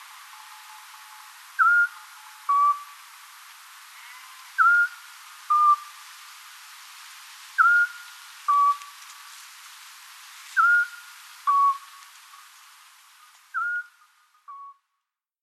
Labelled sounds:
Eurasian Scops Owl (Otus scops)
- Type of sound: song